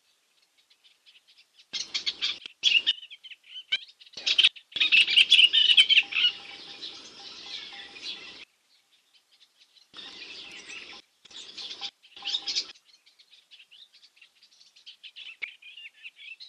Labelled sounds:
Eastern Olivaceous Warbler (Iduna pallida)
- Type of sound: song